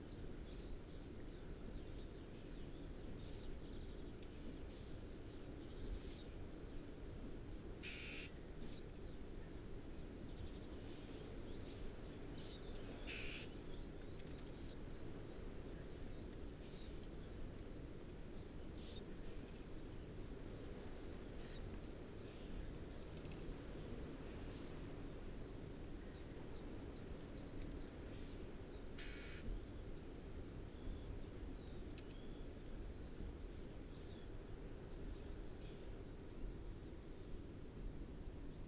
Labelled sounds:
Eurasian Wren (Troglodytes troglodytes)
- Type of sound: begging call